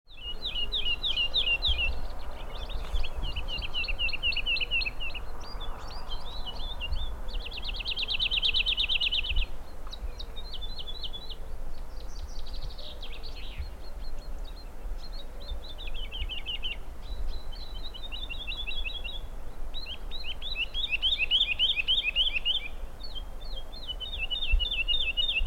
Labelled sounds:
Woodlark (Lullula arborea)
- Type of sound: song
- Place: sierra de Andujar, La Lancha (Andalucia), Spain
- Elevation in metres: 420
- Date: 2013-02-04